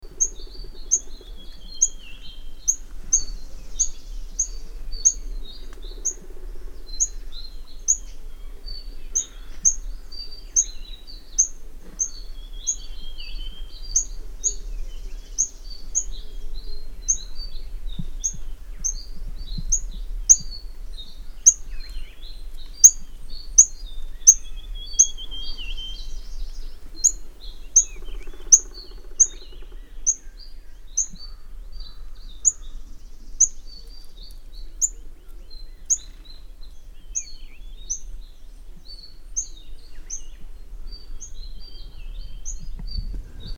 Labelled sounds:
Ashy-throated Warbler (Phylloscopus maculipennis)
- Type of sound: call
- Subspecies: virens
- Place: Mud Hut, Chopta/Chamoli, Uttarakhand, India
- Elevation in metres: 3100
- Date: 2018-03-18 07:11
- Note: Contact calls from a bird at 3m distance in a tree; bird not always in sight, hence some guesswork on mike directing. Ssp inferred from location only